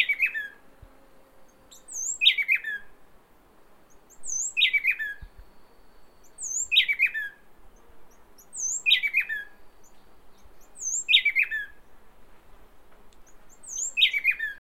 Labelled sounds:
Grey-breasted Wood Wren (Henicorhina leucophrys)
- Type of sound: song